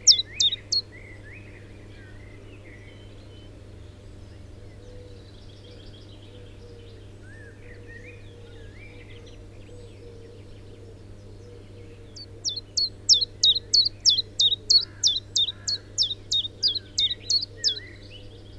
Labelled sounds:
Common Chiffchaff (Phylloscopus collybita)
- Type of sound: song